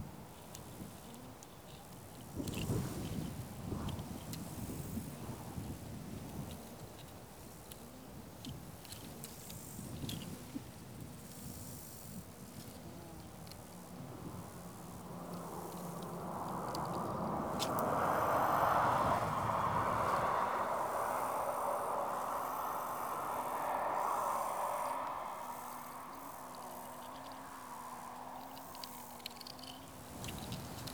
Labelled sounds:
Yersin's Grasshopper (Chorthippus yersini)
- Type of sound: calling song